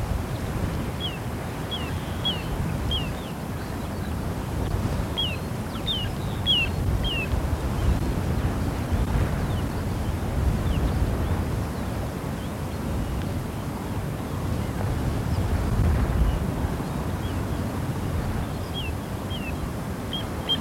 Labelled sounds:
Little Ringed Plover (Charadrius dubius)
- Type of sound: song